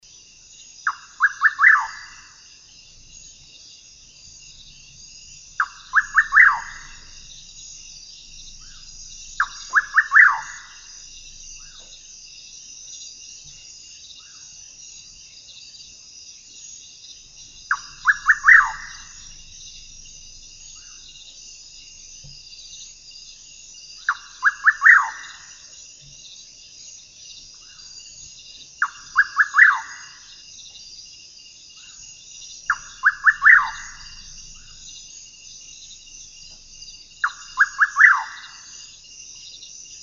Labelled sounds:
Rufous Nightjar (Antrostomus rufus)
- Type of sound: song
- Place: PN Virua, Roraima, Brazil
- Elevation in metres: 75
- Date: 2006-08-09 20:25
- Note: Some mic handling noise due to awkward physical position